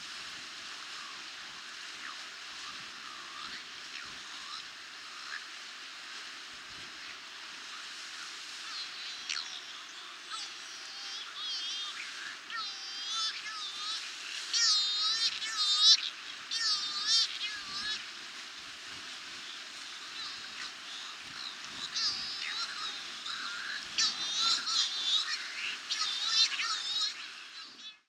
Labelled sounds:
Scopoli's Shearwater (Calonectris diomedea)
- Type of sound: call